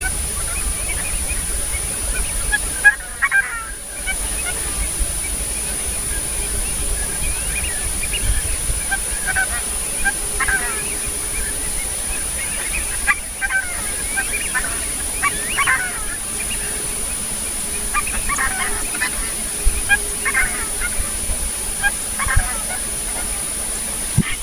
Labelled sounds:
Coscoroba Swan (Coscoroba coscoroba)
- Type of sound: call
- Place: Wetland Batuco, Batuco, Región Metropolitana, Chile
- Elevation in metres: 500
- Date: 2007-04-26 10:25